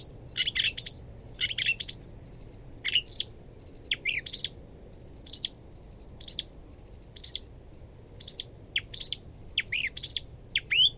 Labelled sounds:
Marsh Warbler (Acrocephalus palustris)
- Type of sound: song